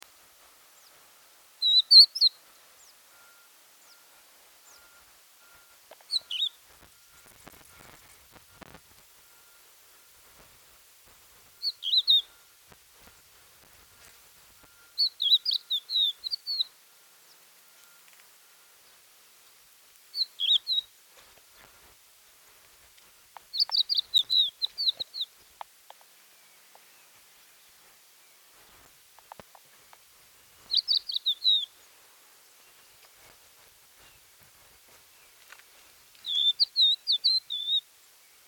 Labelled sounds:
Crested Lark (Galerida cristata)
- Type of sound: call
- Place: Larache, Morocco
- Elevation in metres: 0
- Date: 2009-06-14